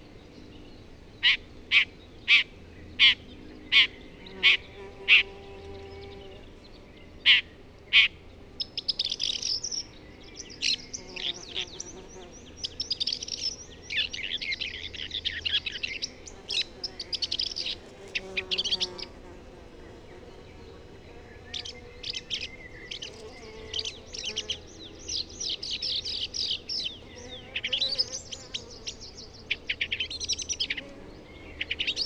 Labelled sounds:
Red-backed Shrike (Lanius collurio)
- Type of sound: song